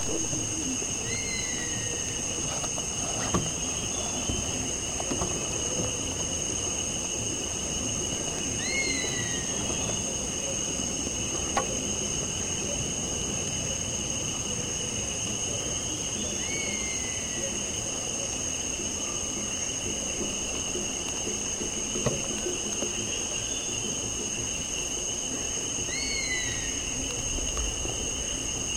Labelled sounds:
European Honey Buzzard (Pernis apivorus)
- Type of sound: call
- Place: Kakum NP (walkway), Ghana
- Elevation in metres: 220
- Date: 2018-03-20 09:00
- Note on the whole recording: Calling quite well as it perched up in the canopy